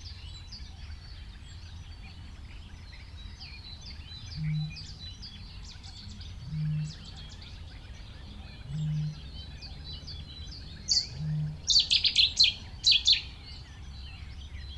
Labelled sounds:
Eurasian Bittern (Botaurus stellaris)
- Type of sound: song